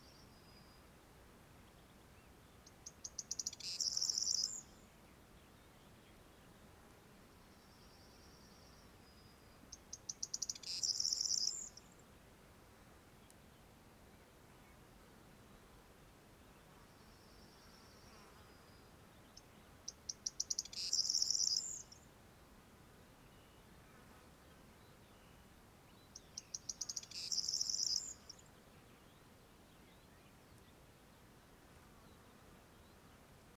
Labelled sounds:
Corn Bunting (Emberiza calandra)
- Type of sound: song